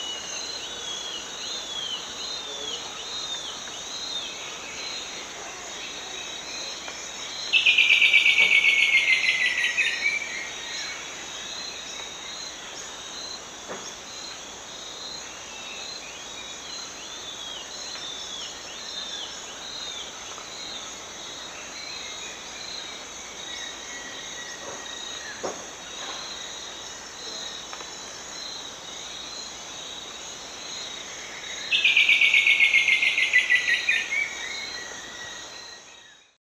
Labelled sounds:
Elegant Woodcreeper (Xiphorhynchus elegans)
- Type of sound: song